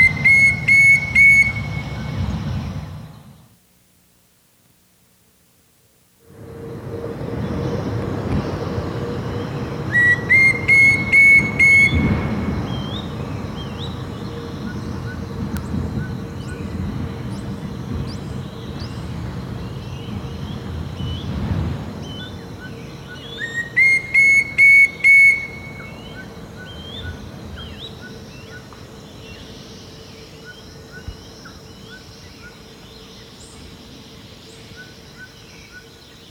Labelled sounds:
Ringed Woodpecker (Celeus torquatus)
- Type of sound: song